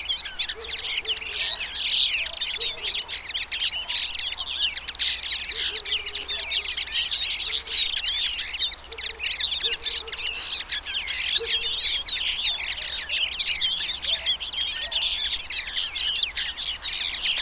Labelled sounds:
Common Linnet (Linaria cannabina)
- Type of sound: subsong